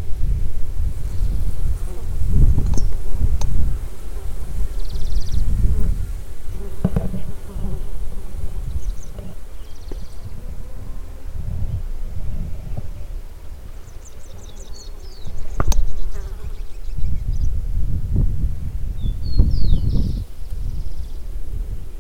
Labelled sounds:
Greater Yellow Finch (Sicalis auriventris)
- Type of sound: song